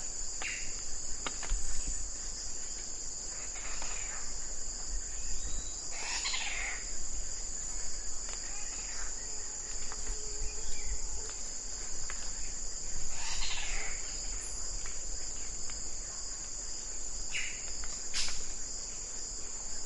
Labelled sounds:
Squirrel Cuckoo (Piaya cayana)
- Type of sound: call